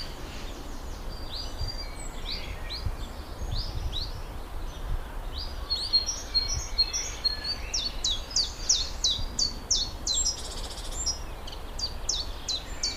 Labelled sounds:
Common Chiffchaff (Phylloscopus collybita)
- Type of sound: calls of 2 birds and song of male